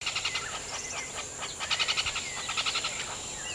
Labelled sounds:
Ringed Kingfisher (Megaceryle torquata)
- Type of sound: call
- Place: Corregimiento de Cristóbal (near Gamboa), Colon, Colon, Panama
- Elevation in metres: 30
- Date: 2013-04-05 06:00